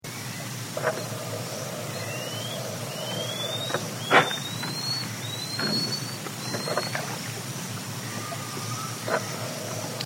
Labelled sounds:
Red-throated Piping Guan (Pipile cujubi)
- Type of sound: song
- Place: Flor d'Oro, Noel Kempff Mercado NP, Santa Cruz, Bolivia
- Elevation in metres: 200
- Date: 2001-10-03 7:57
- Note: At river edge in gallery forest